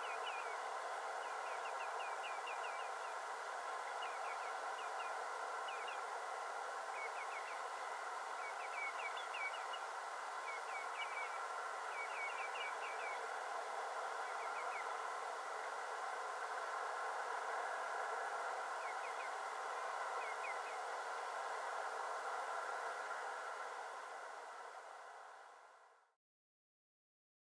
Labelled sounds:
Common Greenshank (Tringa nebularia)
- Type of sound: nocturnal flight call